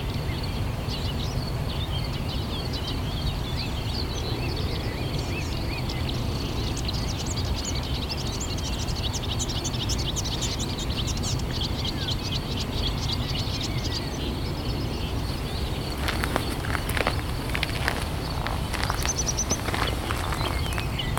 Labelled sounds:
Marsh Warbler (Acrocephalus palustris)
- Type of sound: song